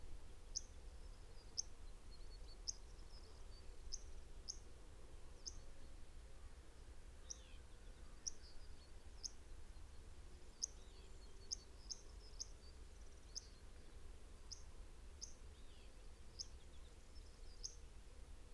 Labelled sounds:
Corn Bunting (Emberiza calandra)
- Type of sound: call
- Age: adult
- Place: Ryedale District (near Helperthorpe), North Yorkshire, England, United Kingdom
- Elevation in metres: 90
- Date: 2021-07-20 06:22
- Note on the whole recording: Corn bunting call ... dpa 4060s in parabolic to MixPre3 ... not edited ... background noise